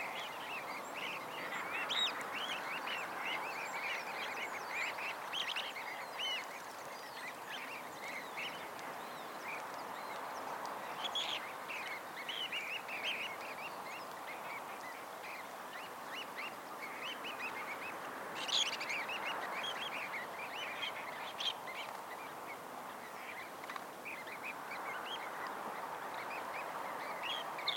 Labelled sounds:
Dunlin (Calidris alpina)
- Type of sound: call